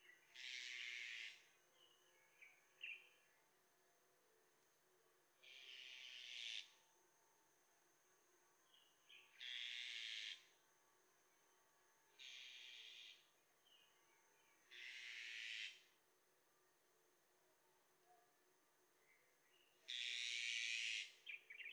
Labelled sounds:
Azure-winged Magpie (Cyanopica cyanus)